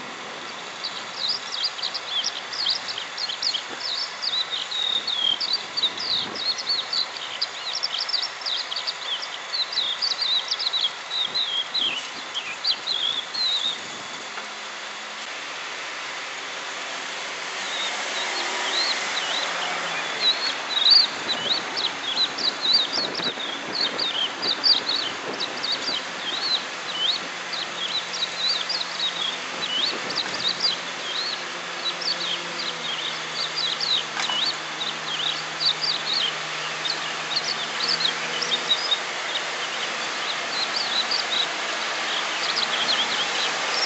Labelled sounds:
Crested Lark (Galerida cristata)
- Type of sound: song